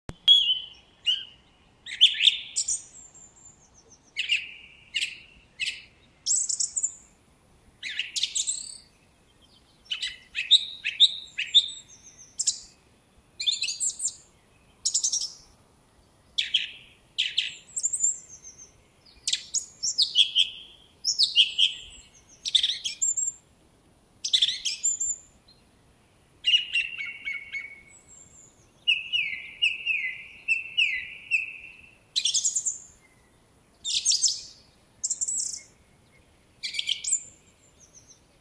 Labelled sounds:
Song Thrush (Turdus philomelos)
- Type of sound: song
- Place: Oder-Spree (near Storkow (Mark)), Brandenburg, Germany
- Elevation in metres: 40
- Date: 2016-03-21 06:25